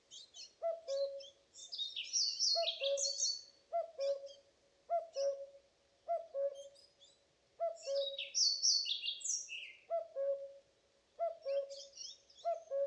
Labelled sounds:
Common Cuckoo (Cuculus canorus)
- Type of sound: song
- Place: Fontainebleau, Seine-et-Marne, Île-de-France, France
- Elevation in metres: 130
- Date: 2020-05-18 06:00